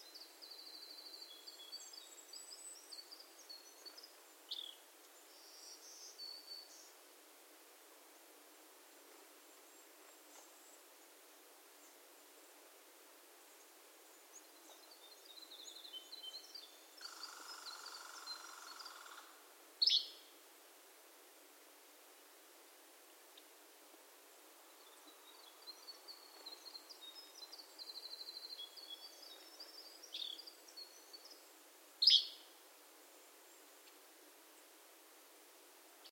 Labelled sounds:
Yellow-bellied Flycatcher (Empidonax flaviventris)
- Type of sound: song